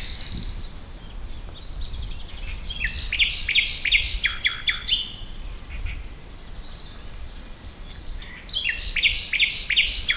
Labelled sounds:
Common Nightingale (Luscinia megarhynchos)
- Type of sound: song